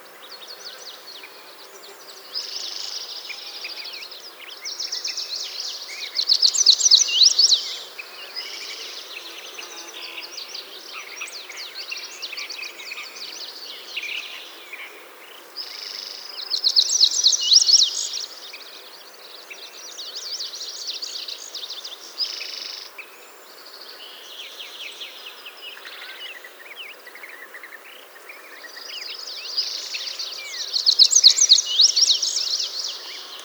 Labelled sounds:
Lazuli Bunting (Passerina amoena)
- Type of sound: song